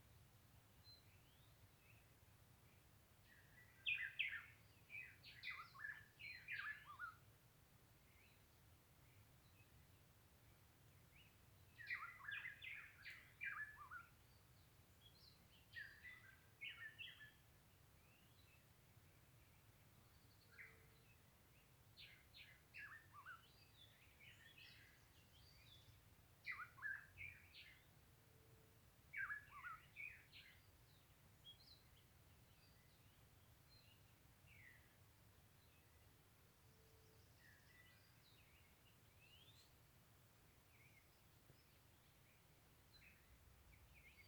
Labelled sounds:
Rosy Thrush-tanager (Rhodinocichla rosea)